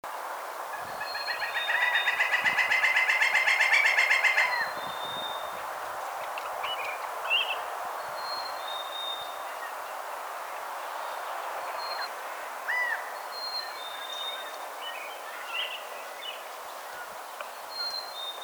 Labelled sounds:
Northern Flicker (Colaptes auratus)
- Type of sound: call, song
- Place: Mono Lake County Park, Mono County, California, United States
- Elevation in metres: 2000
- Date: 2015-05-20 10:37